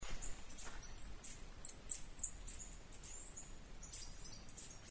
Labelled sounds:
Star-chested Treerunner (Margarornis stellatus)
- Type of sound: call
- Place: Galapagos Road, El Cairo / San Jose del Palmar, Valle del Cauca / Choco, W Andes, Colombia
- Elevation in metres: 1975
- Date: 2011-07-20 13:00
- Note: At least 6 individuals traveling in a mixed flock with Green-and-black Fruiteater [Pipreola riefferii], Orange-breasted Fruiteater [Pipreola jucunda], Sepia-brown [Sharpe's] Wren [Cinnycerthia olivascens] & Tricolored Brush-Finch [Atlapetes tricolor]